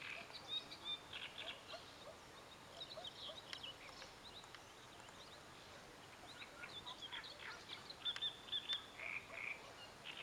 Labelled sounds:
Great Reed Warbler (Acrocephalus arundinaceus)
- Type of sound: song